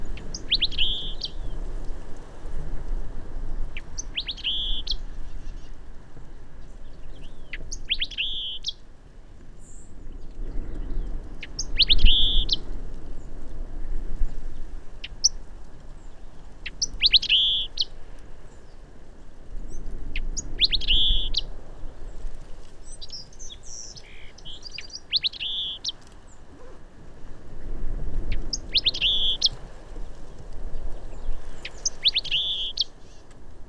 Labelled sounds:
White-eyed Vireo (Vireo griseus)
- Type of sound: song
- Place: General Bravo, Nuevo León, Mexico
- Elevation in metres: 260
- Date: 2017-07-20 09:30